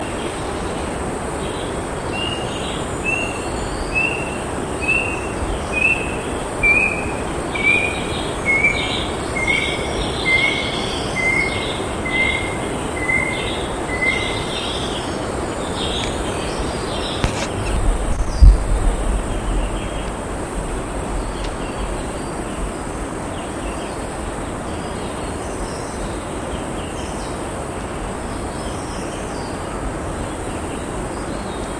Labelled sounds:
Rusty-breasted Cuckoo (Cacomantis sepulcralis)
- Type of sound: song
- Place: Java; Cibodas, Indonesia
- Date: 1999-05-08
- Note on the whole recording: Previously published on AVoCet as AV4890. Certainty: 100%. ID determined by: unseen; matches AV 533-535, from same place. GPS: Estimate from GoogleEarth. Habitat: good primary forest